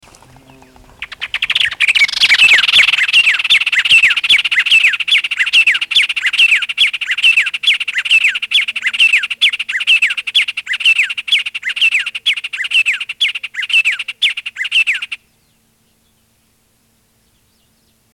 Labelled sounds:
White-rumped Tanager (Cypsnagra hirundinacea)
- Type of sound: duet, song
- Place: Chapada dos Guimarães, north of Cuiabá, MT, Brazil
- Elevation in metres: 675
- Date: 2006-08-27 06:30